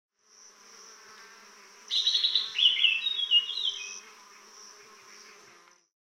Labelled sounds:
Grey-winged Robin-Chat (Cossypha polioptera)
- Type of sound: call
- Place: Nyachisala Forest, Kakoma, Mwinilunga, Northwestern Province, Zambia
- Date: 2019-09-17 17:30
- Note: Call and short song phrase